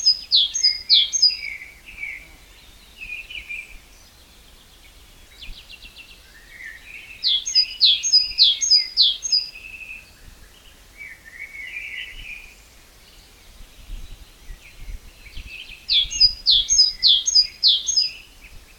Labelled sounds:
Great Tit (Parus major)
- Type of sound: song